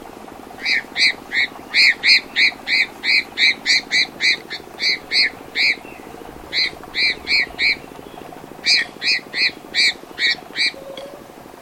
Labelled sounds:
Plain Laughingthrush (Pterorhinus davidi)
- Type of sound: call
- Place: Baxi Forest, Sichuan Sheng, China
- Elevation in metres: 3000
- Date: 2015-06-01 11:00